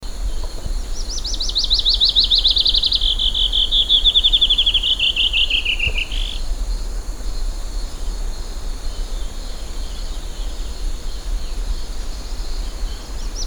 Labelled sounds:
Stripe-throated Jery (Neomixis striatigula)
- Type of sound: song
- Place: Bemanevika, Bealanana District, Mahajanga Province, Madagascar
- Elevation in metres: 1600
- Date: 2020-12-04 11:45